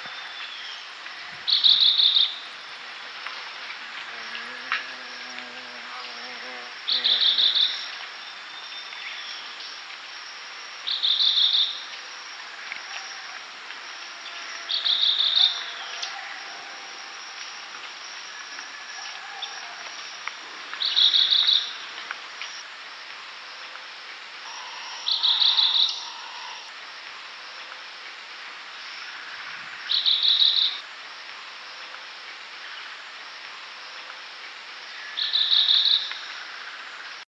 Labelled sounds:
Rufous-bellied Euphonia (Euphonia rufiventris)
- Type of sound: call